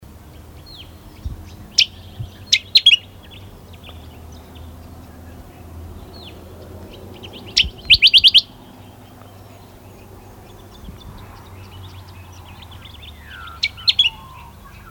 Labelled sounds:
Brown Honeyeater (Lichmera indistincta)
- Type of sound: call
- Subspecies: indistincta
- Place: Stirling Range NP, WA, Australia
- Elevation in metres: 280
- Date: 1997-09-17 09:30